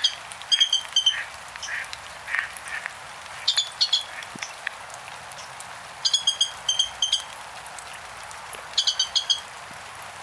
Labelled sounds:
Virginia Rail (Rallus limicola)
- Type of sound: call